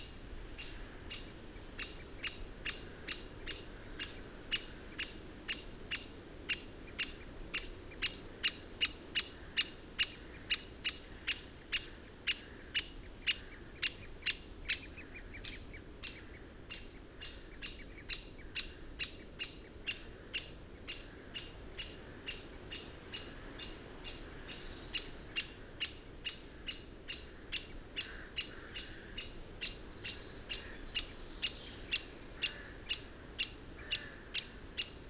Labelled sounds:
Great Spotted Woodpecker (Dendrocopos major)
- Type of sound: alarm call
- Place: Ryedale District (near West Heslerton), North Yorkshire, England, United Kingdom
- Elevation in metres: 170
- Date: 2014-06-11 07:19